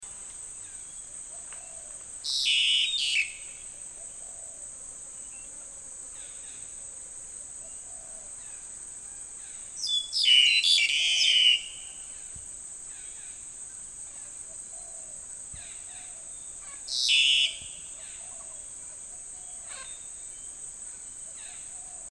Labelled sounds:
Black-collared Starling (Gracupica nigricollis)
- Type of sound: call
- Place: Sorng Rokavorn Community Forest, Oddar Meanchey Province, Cambodia
- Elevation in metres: 50
- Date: 2010-11-22 07:05